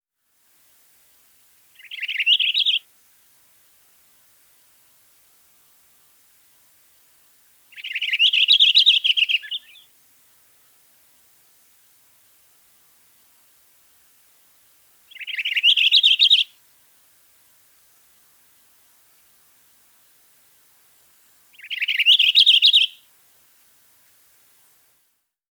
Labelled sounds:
Purple Finch (Haemorhous purpureus)
- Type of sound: song
- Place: Nate Harrison Grade, Palomar Mnt, San Diego County, California, United States
- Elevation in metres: 750
- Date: 2023-06-16 06:47